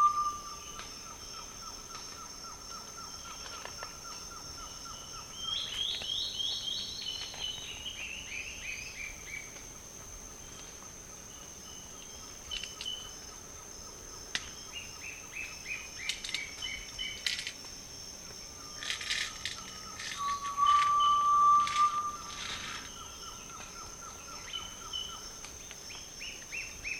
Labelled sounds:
White-cheeked Antbird (Gymnopithys leucaspis)